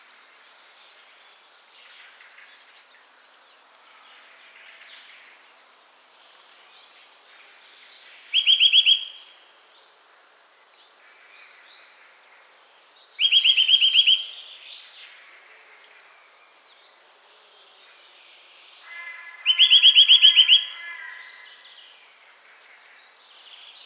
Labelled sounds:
Eurasian Nuthatch (Sitta europaea)
- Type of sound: song